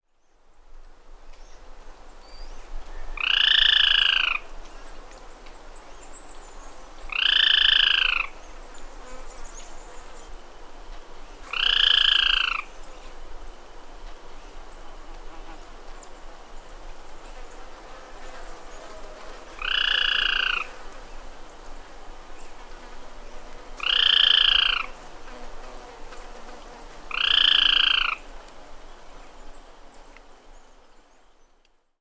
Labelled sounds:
Pale-bellied Tapaculo (Scytalopus griseicollis)
- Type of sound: song
- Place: Chingaza, Colombia
- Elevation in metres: 2500